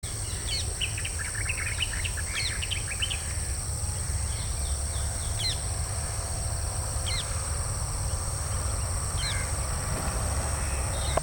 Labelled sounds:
Rose-ringed Parakeet (Psittacula krameri)
- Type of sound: flight call
- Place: Bardez (near Calangute), North Goa, Goa, India
- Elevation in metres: 10
- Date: 2013-12-01 05:30